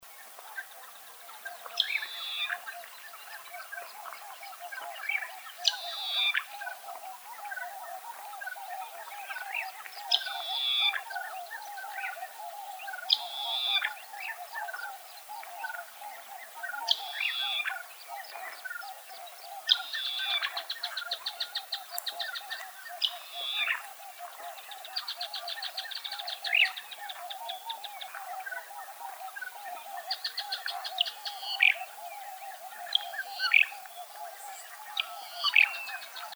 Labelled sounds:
Croaking Cisticola (Cisticola natalensis)
- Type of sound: song
- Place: Bugungu Airstrip, Murchinson Falls National Park, Uganda
- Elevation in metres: 750
- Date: 2015-03-12 08:10
- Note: Singing from different low perches (grass, shrub). Habitat: wooded grassland, dry woodland